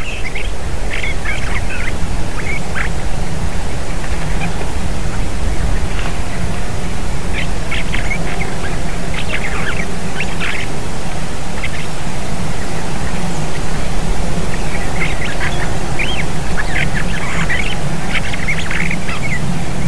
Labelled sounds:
Fieldfare (Turdus pilaris)
- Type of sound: song